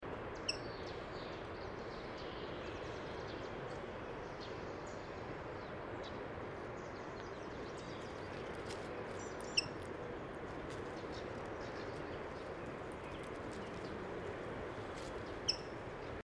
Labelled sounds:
Rose-breasted Grosbeak (Pheucticus ludovicianus)
- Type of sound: call
- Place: Pelee (near Leamington), Essex County, Ontario, Canada
- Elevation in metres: 180
- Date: 2019-05-14 12:00